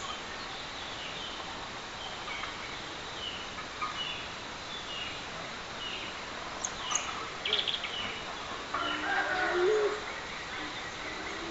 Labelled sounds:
Malagasy Turtle Dove (Nesoenas picturatus)
- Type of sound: song